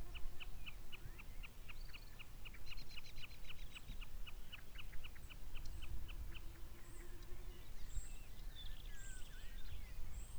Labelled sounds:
Common Snipe (Gallinago gallinago)